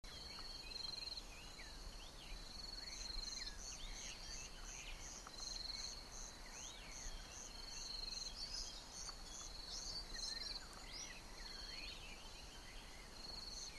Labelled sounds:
Black-bellied Bustard (Lissotis melanogaster)
- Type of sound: call
- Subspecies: melanogaster
- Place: Lake Mburo National Park, Uganda
- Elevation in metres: 1255
- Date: 2015-09-10 17:41
- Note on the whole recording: First at first nearby, slowly distancing